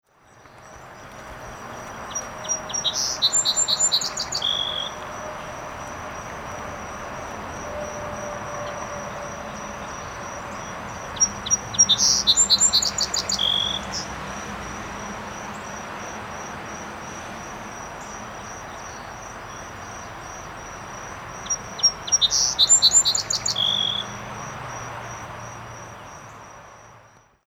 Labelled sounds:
Song Sparrow (Melospiza melodia)
- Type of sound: song
- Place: Davidson (near Mooresville), Iredell County, North Carolina, United States
- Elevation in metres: 260
- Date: 2016-07-11 06:00
- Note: Near a busy interstate, in a wooded patch by a strip mall. High pass filter used in a Audacity